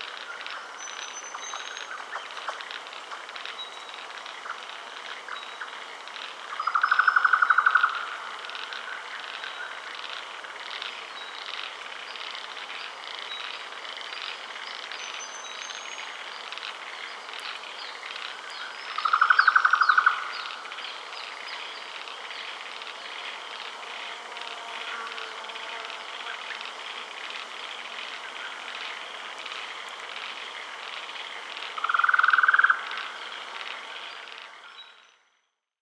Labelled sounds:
Yellow-throated Honeyeater (Nesoptilotis flavicollis)
- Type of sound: call